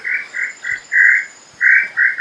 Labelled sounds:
Spotted Piculet (Picumnus pygmaeus)
- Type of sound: song
- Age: adult
- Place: Euclides da Cunha, Bahia, Brazil
- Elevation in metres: 550
- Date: 2022-01-09 9:39